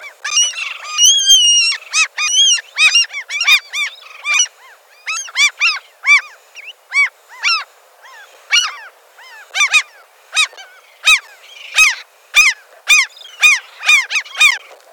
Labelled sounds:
Common Gull (Larus canus)
- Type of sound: alarm call
- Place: Slettnes, Norway
- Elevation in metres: 20
- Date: 2011-07-28 10:00